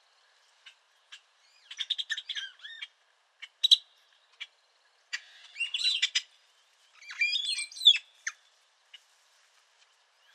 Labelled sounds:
Great-tailed Grackle (Quiscalus mexicanus)